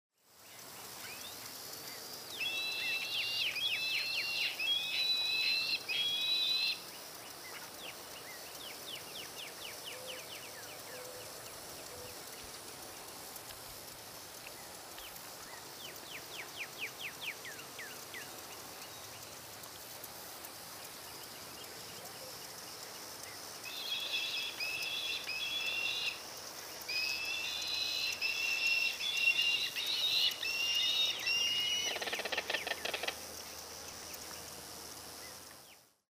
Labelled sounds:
Crested Caracara (Caracara plancus)
- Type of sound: begging call, call, flight call
- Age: juvenile
- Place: River Lakes Conservation Area near Viera, Brevard Co, Florida, United States
- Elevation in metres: 0
- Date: 2017-06-29 09:44
- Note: at first juvenile was calling from top of tree about 75 meters from adult, it then called in flight and landed next to adult with adult calling shortly after juvenile landed